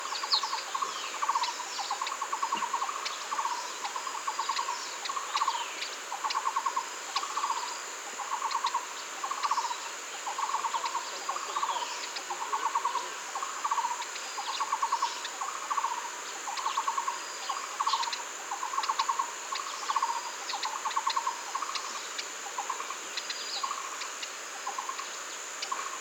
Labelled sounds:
Russet Sparrow (Passer cinnamomeus)
- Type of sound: call
- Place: Nanheng, Taiwan
- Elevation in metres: 850
- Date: 2020-04-15 12:30